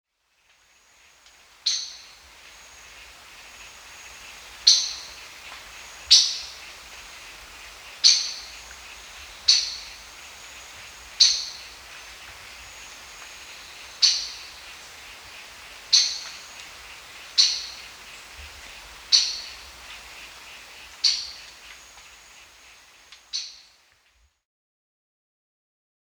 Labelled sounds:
Plain-brown Woodcreeper (Dendrocincla fuliginosa)
- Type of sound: call
- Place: La Escalera, Sierra de Lema, Bolívar, Venezuela
- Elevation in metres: 1200